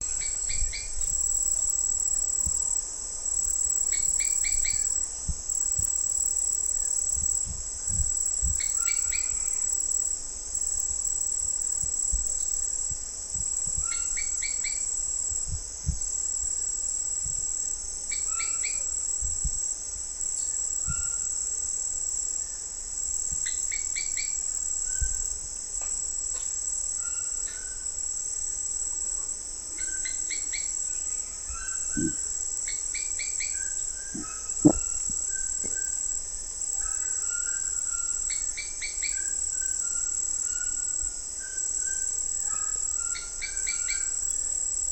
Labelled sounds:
Pelzeln's Tody-Tyrant (Hemitriccus inornatus)
- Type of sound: call
- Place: Reserva Biologica da Campina, north of Manaus, Brazil
- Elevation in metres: 80
- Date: 2017-01-20 07:00